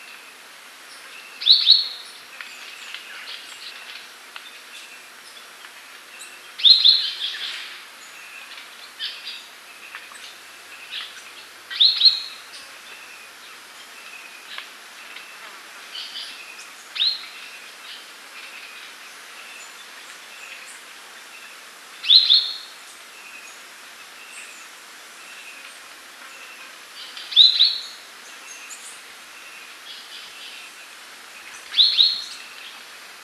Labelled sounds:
Violaceous Euphonia (Euphonia violacea)
- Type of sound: call